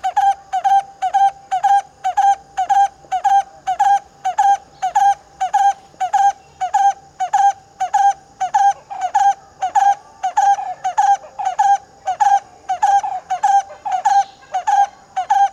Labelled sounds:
Brown-headed Barbet (Psilopogon zeylanicus)